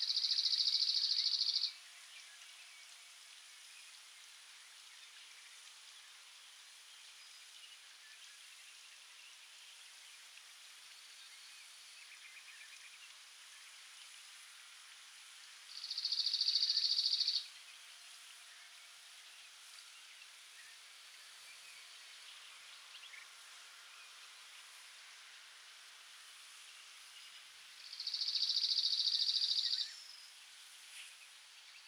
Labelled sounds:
Cirl Bunting (Emberiza cirlus)
- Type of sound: song